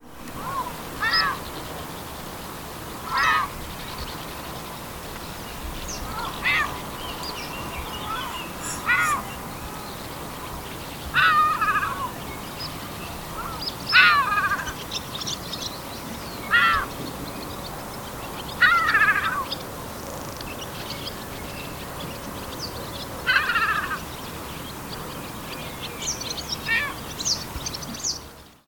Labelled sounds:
Lesser Black-backed Gull (Larus fuscus)
- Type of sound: call
- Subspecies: intermedius
- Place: Ascona, Locarno, Ticino, Switzerland
- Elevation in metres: 200
- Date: 2021-04-28 08:40
- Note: Behavior: migrant part of four individuals. The individual recorded was a 3rd calender year bird. Modification: slight noise removal, filter curve high pass filtering, normalization and fade in/out with Audacity